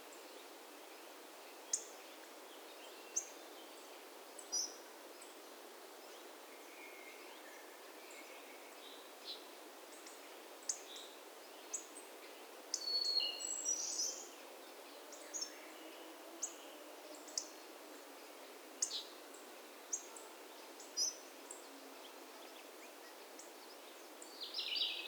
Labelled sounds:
Hawfinch (Coccothraustes coccothraustes)
- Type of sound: song